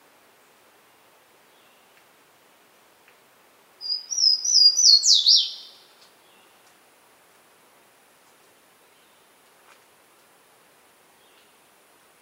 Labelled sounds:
Swainson's Warbler (Limnothlypis swainsonii)
- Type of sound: song